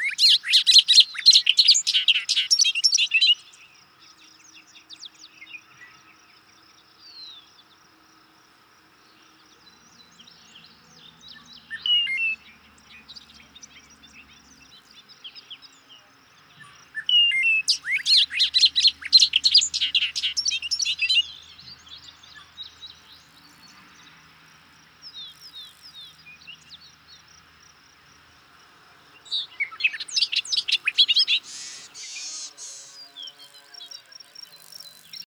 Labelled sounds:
Bobolink (Dolichonyx oryzivorus)
- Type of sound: song